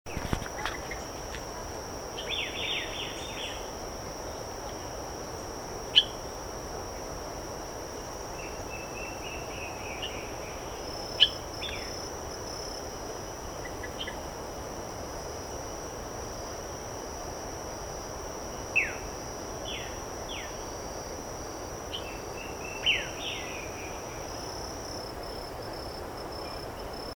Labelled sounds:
Yellow-breasted Warbling Antbird (Hypocnemis subflava)
- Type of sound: song
- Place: Peru San Pedro (i.e. Cock of the Rock Lodge), Manu Road (1500-1700), Peru
- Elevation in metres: 1200
- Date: 2011-11-11 08:00